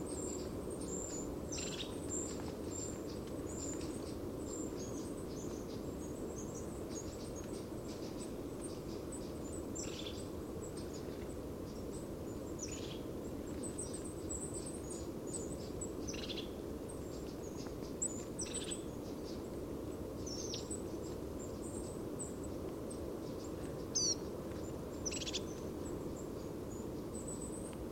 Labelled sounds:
Common Firecrest (Regulus ignicapilla)
- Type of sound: call